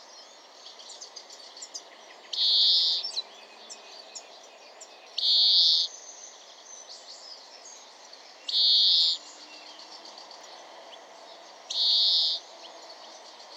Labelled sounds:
European Greenfinch (Chloris chloris)
- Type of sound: call